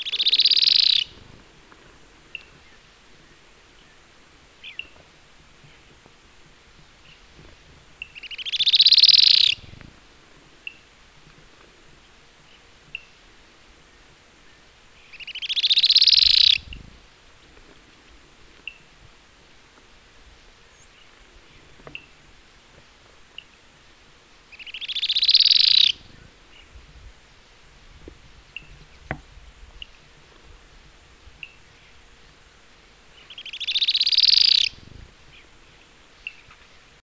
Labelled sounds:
Streak-backed Canastero (Asthenes wyatti)
- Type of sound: song